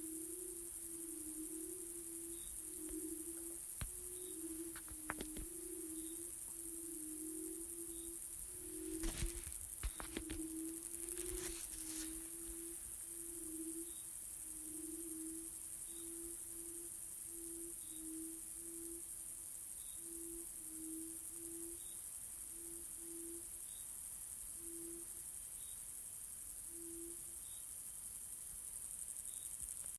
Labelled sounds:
Common Buttonquail (Turnix sylvaticus)
- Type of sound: call